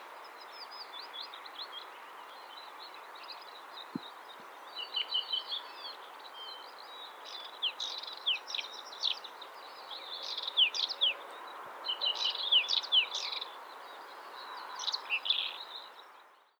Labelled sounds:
Whinchat (Saxicola rubetra)
- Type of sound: song